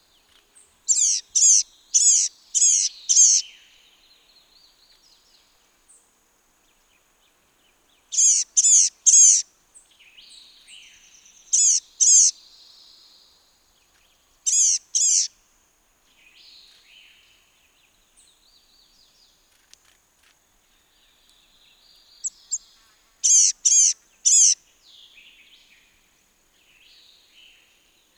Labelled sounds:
Blue-grey Gnatcatcher (Polioptila caerulea)
- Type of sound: call